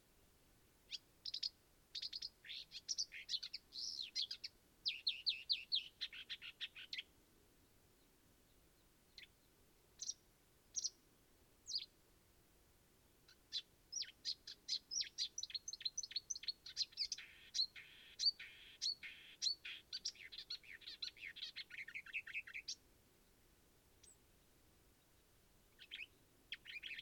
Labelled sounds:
Marsh Warbler (Acrocephalus palustris)
- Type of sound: song